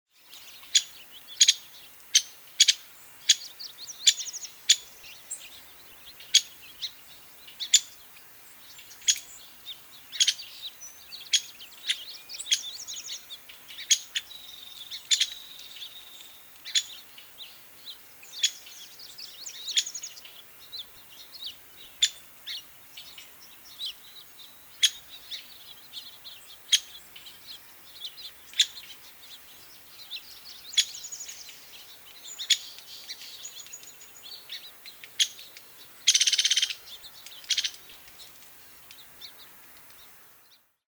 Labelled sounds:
Nuttall's Woodpecker (Dryobates nuttallii)
- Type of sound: call, flight call
- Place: Dairymart Ponds, San Diego County, California, United States
- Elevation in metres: 10
- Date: 2020-08-21 07:33
- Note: flight call at end of recording